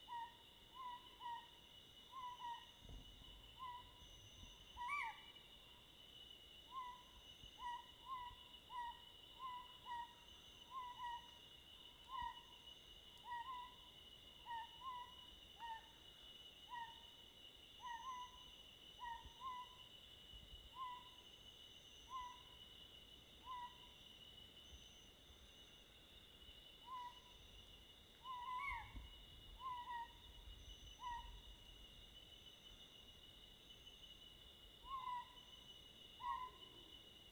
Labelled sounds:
Sao Tome Scops Owl (Otus hartlaubi)